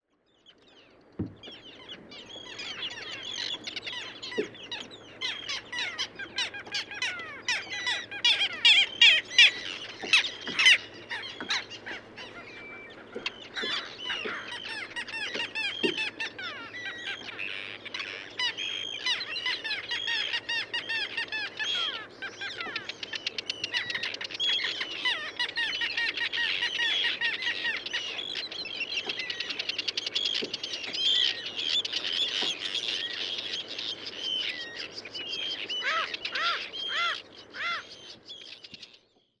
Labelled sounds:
Little Gull (Hydrocoloeus minutus)
- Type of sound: call, duet
- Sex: female, male
- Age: adult
- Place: Robertsfors Ö, Robertsfors Municipality, Västerbottens län, Sweden
- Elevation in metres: 0
- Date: 2023-07-11 20:30
- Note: Calls from dueting adult pair one breeding grounds